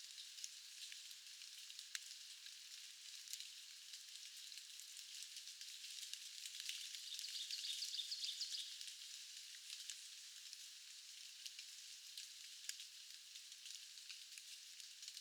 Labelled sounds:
Ovenbird (Seiurus aurocapilla)
- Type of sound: song